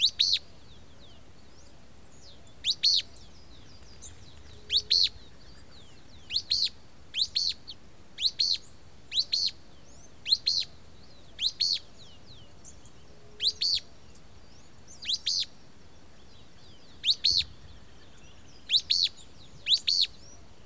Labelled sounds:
Pale-breasted Spinetail (Synallaxis albescens)
- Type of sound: song